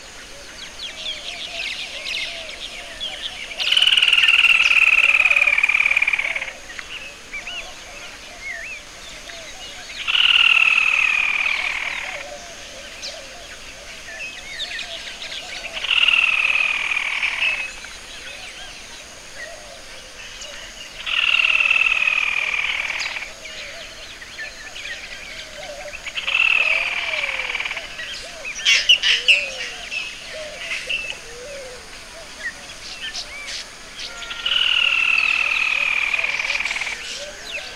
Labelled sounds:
Ruddy Crake (Laterallus ruber)
- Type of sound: song
- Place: Manzanillo Airport Marshes, Colima, Mexico
- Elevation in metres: 0
- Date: 2002-03-27 17:30
- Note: ID certainty 100%. (Archiv. tape 143 side A track 13 seq. B)